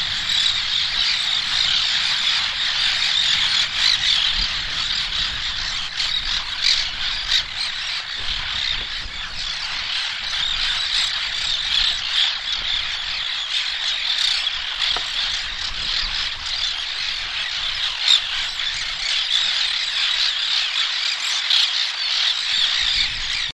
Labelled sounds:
White-winged Tern (Chlidonias leucopterus)
- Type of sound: call